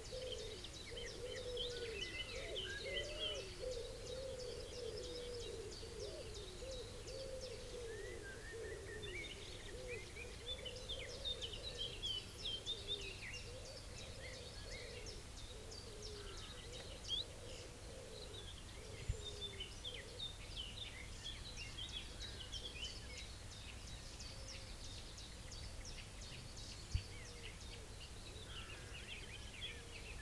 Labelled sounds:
Common Chiffchaff (Phylloscopus collybita)
- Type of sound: call